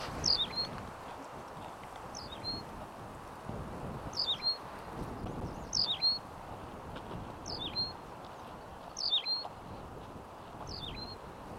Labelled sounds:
Tawny Pipit (Anthus campestris)
- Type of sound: song
- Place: Saintes-Maries-de-la-Mer, Bouches-du-Rhone, Provence-Alpes-Côte d'Azur, France
- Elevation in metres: 0
- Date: 2022-05-25 13:00